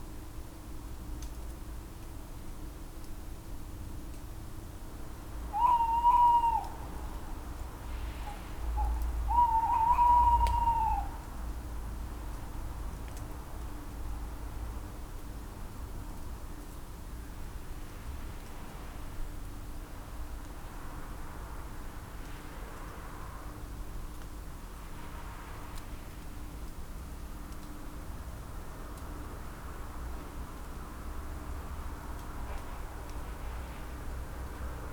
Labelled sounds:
Tawny Owl (Strix aluco)
- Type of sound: call